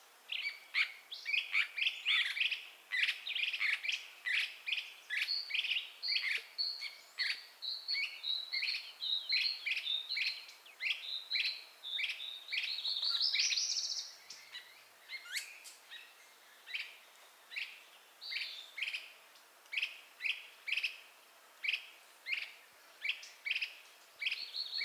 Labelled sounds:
Nutting's Flycatcher (Myiarchus nuttingi)